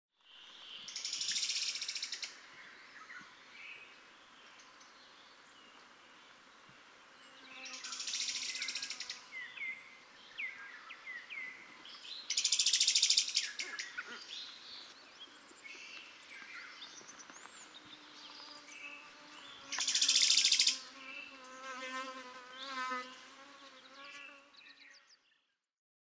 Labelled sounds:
Abyssinian Thrush (Turdus abyssinicus)
- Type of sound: call
- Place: Harenna Forest, Ethiopia
- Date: 2015-12-12 9:00